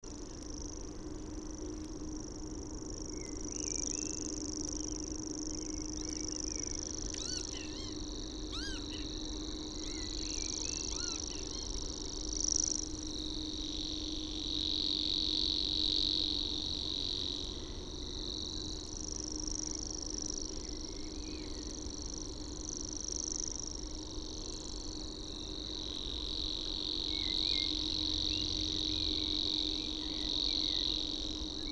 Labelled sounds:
Savi's Warbler (Locustella luscinioides)
- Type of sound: song
- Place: Uppsala, Uppsala, Uppsala County, Sweden
- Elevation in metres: 0
- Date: 2022-05-31 22:20
- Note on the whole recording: 00:13,00:25,00:39